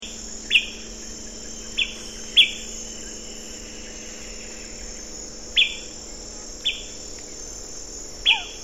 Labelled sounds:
Fawn-breasted Wren (Cantorchilus guarayanus)
- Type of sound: alarm call
- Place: Hamburgo, Riberalta, Beni, Bolivia
- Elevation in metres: 135
- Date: 1994-04-06 6:55
- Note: In the low, open, muddy forest